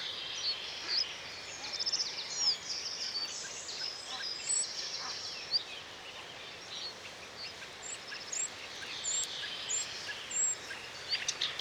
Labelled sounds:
Marsh Warbler (Acrocephalus palustris)
- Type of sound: song